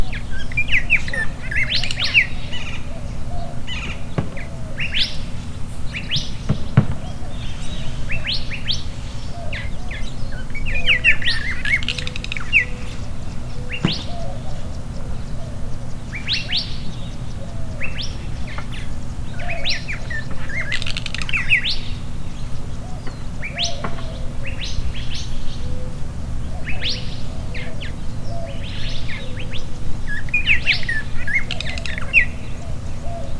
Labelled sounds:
Purple Martin (Progne subis)
- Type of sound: song
- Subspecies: hesperia
- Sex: female
- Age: adult
- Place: Finisterra, Pima County, Arizona, United States
- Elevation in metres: 950
- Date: 2022-07-28 07:00
- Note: Female, along with immatures, vocalizing from the top of a saguaro cactus